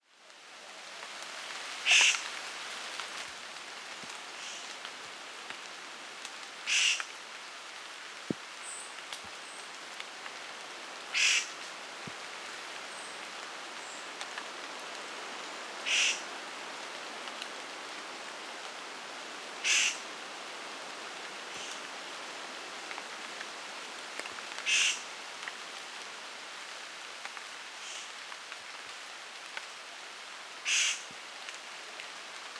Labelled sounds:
Penan Bulbul (Alophoixus ruficrissus)
- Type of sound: call
- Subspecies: ruficrissus
- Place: Mempening Trail, Mount Kinabalu, Sabah, Borneo, Malaysia
- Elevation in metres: 1700
- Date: 2017-12-30 14:42